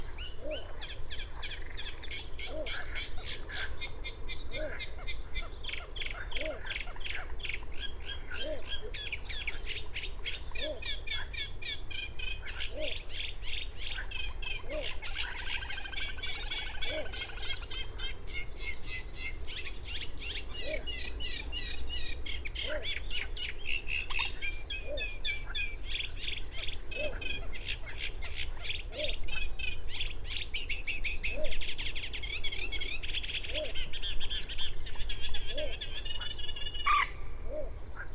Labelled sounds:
Eurasian Reed Warbler (Acrocephalus scirpaceus)
- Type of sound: song
- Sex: male
- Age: adult
- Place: Hensies, Hainaut, Wallonie, Belgium
- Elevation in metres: 20
- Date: 2020-05-19 22:00
- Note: Unedited recording. Telinag Pro 5 + Mixpre 3